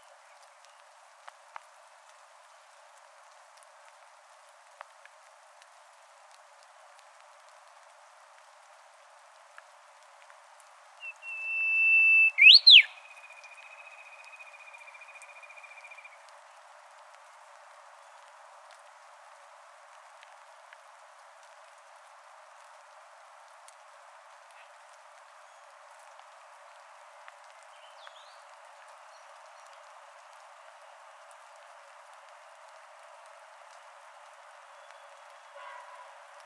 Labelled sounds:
Brown-flanked Bush Warbler (Horornis fortipes)
- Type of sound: song